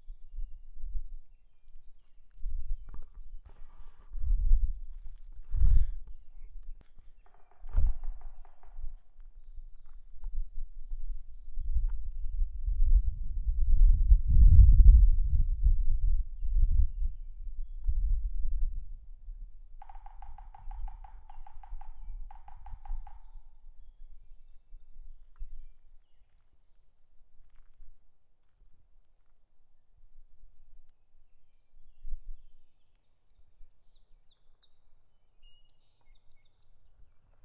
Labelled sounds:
Yellow-bellied Sapsucker (Sphyrapicus varius)
- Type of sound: drumming